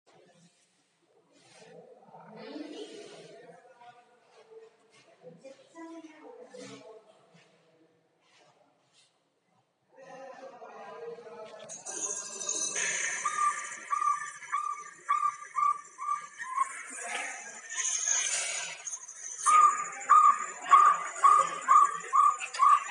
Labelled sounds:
Jungle Owlet (Glaucidium radiatum)
- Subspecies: malabaricum
- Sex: male
- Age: adult
- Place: Payyavoor, Kannur, Kerala, India
- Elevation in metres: 50
- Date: 2022-10-18 06:00